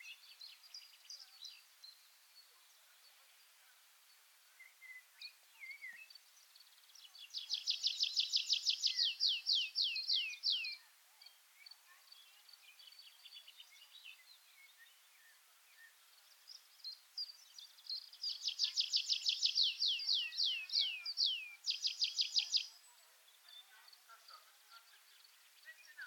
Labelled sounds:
Tree Pipit (Anthus trivialis)
- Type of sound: song